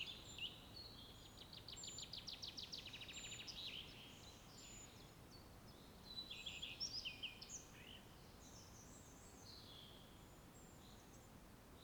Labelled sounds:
Common Redstart (Phoenicurus phoenicurus)
- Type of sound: song